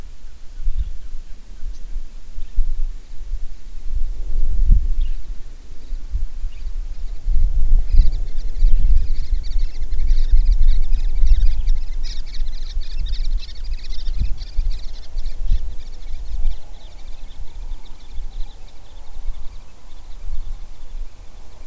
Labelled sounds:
Painted Finch (Emblema pictum)
- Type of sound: call
- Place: Forster Range, Barkly Shire, Northern Territory, Australia
- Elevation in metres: 550
- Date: 2017-05-27 09:27
- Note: From a longer ARU recording. Some wind interference